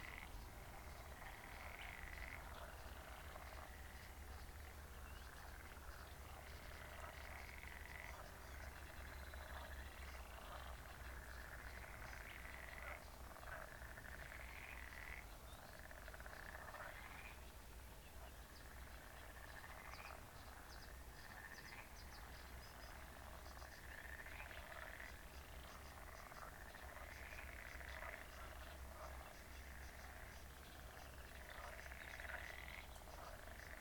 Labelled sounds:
Baillon's Crake (Zapornia pusilla)
- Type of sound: song